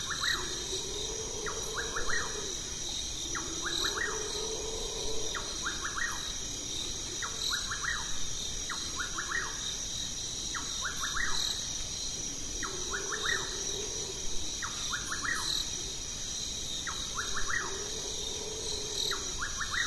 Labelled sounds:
Rufous Nightjar (Antrostomus rufus)
- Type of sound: song